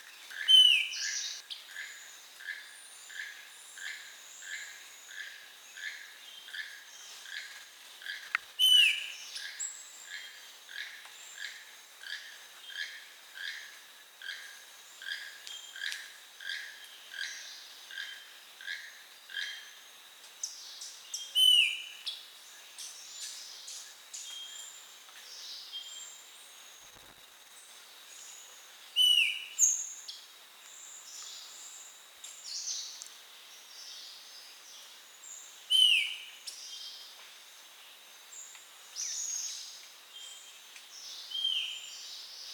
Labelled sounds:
Black-throated Shrike-Tanager (Lanio aurantius)
- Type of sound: call, song
- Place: Black Rock, Cayo District, Belize
- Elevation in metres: 90
- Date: 2023-07-24 07:30
- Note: Male & female pair singing & calling